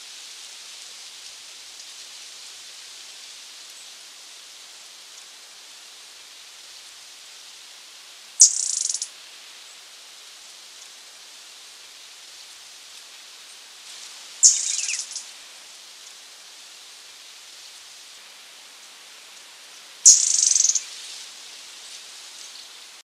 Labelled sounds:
Cinnamon Flycatcher (Pyrrhomyias cinnamomeus)
- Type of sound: song